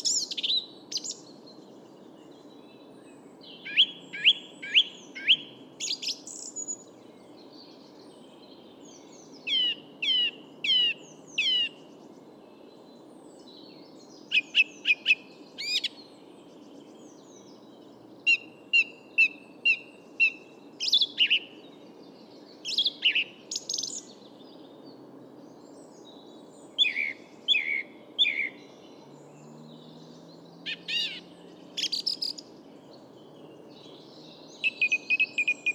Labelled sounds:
Song Thrush (Turdus philomelos)
- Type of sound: song